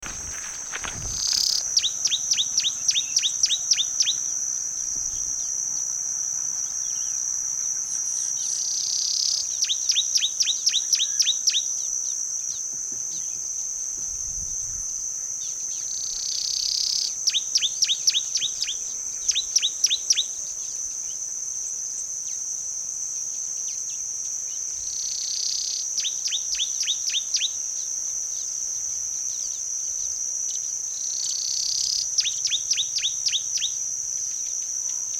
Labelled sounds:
Winding Cisticola (Cisticola marginatus)
- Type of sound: song
- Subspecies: nyansae
- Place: Lake Kanyaboli, Siaya, Kenya
- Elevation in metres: 1100
- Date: 2020-03-04 09:00